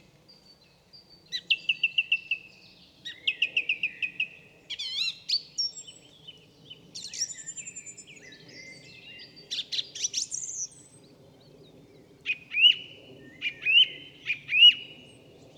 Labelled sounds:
Song Thrush (Turdus philomelos)
- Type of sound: song